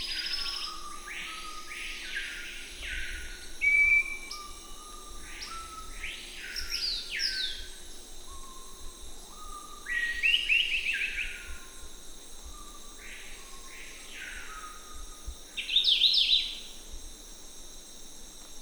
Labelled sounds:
Lawrence's Thrush (Turdus lawrencii)
- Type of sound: song